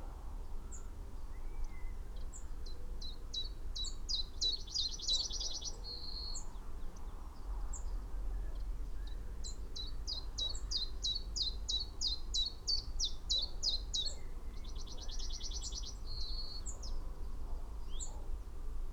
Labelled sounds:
Common Chiffchaff (Phylloscopus collybita)